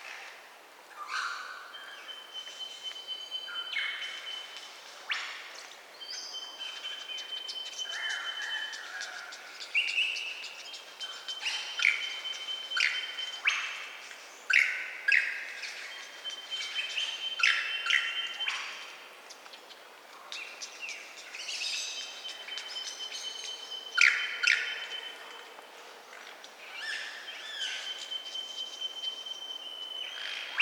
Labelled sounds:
Superb Lyrebird (Menura novaehollandiae)
- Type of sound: song